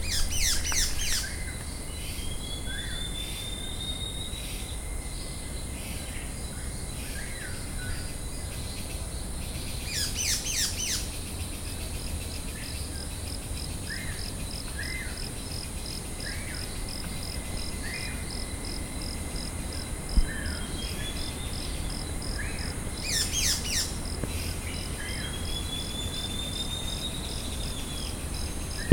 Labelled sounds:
Carmiol's Tanager (Chlorothraupis carmioli)
- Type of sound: call
- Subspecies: carmioli
- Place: Las Heliconias Lodge, Alajuela, Costa Rica
- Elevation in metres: 900
- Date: 2022-04-17 13:30